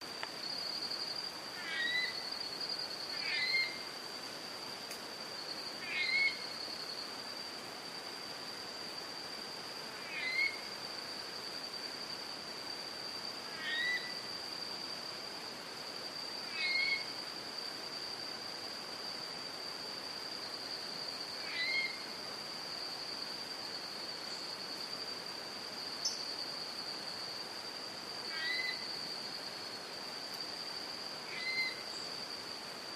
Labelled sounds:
Helmeted Manakin (Antilophia galeata)
- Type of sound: call
- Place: Pedra do Indaiá, Minas Gerais, Brazil
- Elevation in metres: 850
- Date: 2013-04-29 09:30